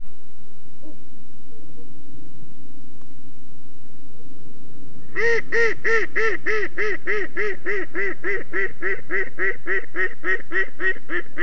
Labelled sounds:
Mallard (Anas platyrhynchos)
- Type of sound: call
- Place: Tacumshane, Wexford, County Wexford, Ireland
- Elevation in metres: 0
- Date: 2022-01-22 23:31